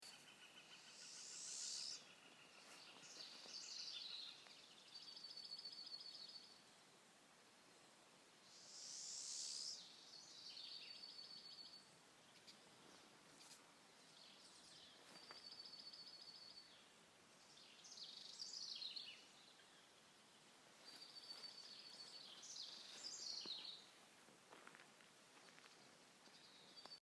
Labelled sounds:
Pine Siskin (Spinus pinus)
- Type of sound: call
- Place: Columbine Campground vicinity, Nye County, Nevada, United States
- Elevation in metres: 2600
- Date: 2015-07-07 12:00
- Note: This bird was singing from a fairly open stand of 30+ft high aspens and was about 25-35ft from me and about 15 ft up in the tree